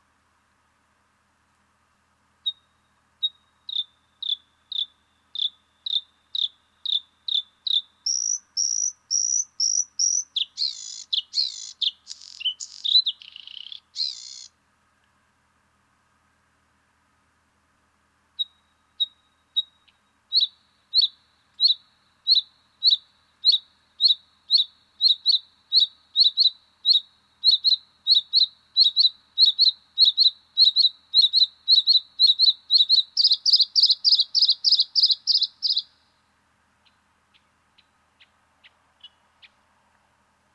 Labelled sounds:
Bluethroat (Luscinia svecica)
- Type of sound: song